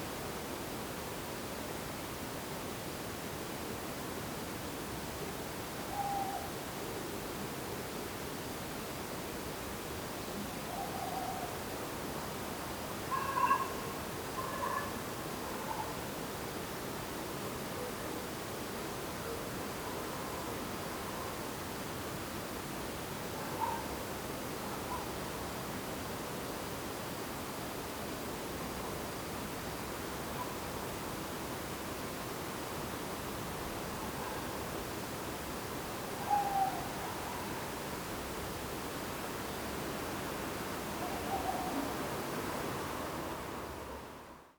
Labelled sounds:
Tawny Owl (Strix aluco)
- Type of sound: song